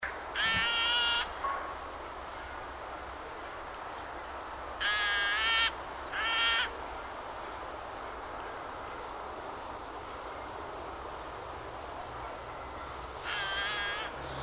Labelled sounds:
Eurasian Magpie (Pica pica)
- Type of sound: call, unusual
- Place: Nieporęt (near Rynia), Legionowo County, Mazowieckie, Poland
- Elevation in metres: 70
- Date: 2012-11-27 9:20